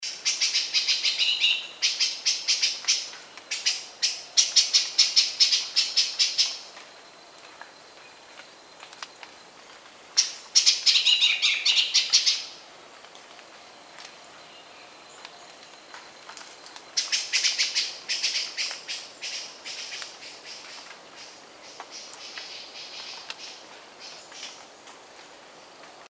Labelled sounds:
Red-crowned Ant Tanager (Habia rubica)
- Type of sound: call
- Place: Ubatuba, SP. Folha Seca, Brazil
- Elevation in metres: 10
- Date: 1998-06-14 07:33